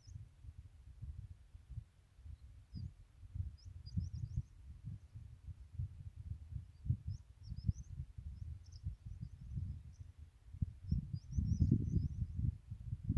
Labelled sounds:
Horned Lark (Eremophila alpestris)